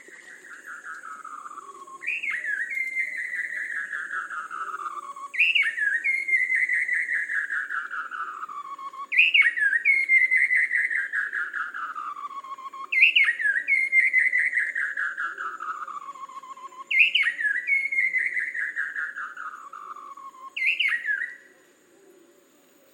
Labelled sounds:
White-browed Shama (Copsychus luzoniensis)
- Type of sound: song
- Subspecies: luzoniensis
- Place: Morong (near Subic Bay Freeport Zone), Bataan, Central Luzon, Philippines
- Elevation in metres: 120
- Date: 2017-06-07 15:30